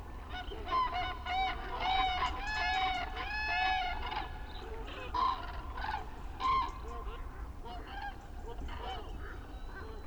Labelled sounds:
Common Crane (Grus grus)
- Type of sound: call
- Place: Arrondissement du Blanc (near Saint-Michel-en-Brenne), Indre, Centre-Val de Loire, France
- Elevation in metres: 90
- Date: 2023-11-25 17:49